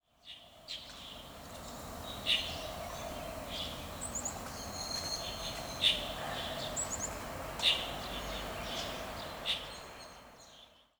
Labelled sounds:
Yellow-bellied Tit (Pardaliparus venustulus)
- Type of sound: call, flight call
- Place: Tianlin Community, Shanghai, China
- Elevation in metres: 10
- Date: 2022-10-20 06:01